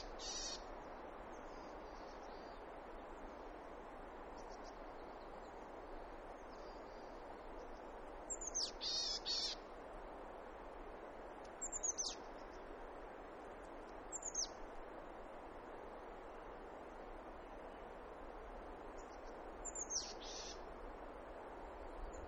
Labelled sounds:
Boreal Chickadee (Poecile hudsonicus)
- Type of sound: call